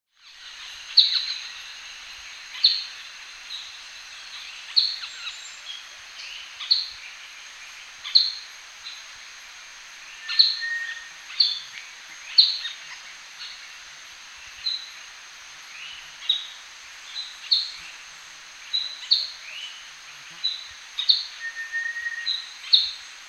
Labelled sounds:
Streaked Flycatcher (Myiodynastes maculatus)
- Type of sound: call
- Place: RNA El Paujil, Santander, Colombia
- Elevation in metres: 310
- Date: 2011-02-03 08:30